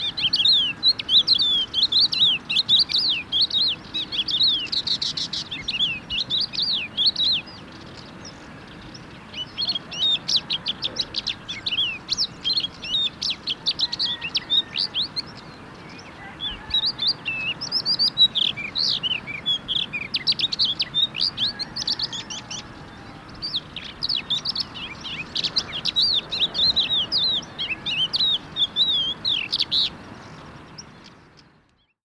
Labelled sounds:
Thekla's Lark (Galerida theklae)
- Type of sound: song